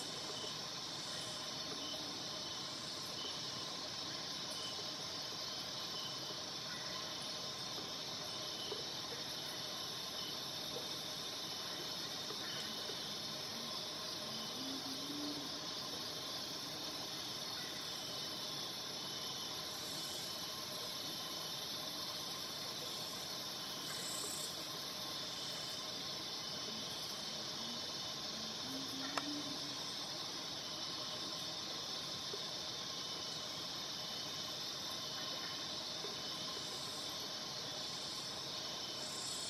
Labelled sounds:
Nocturnal Curassow (Nothocrax urumutum)
- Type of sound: song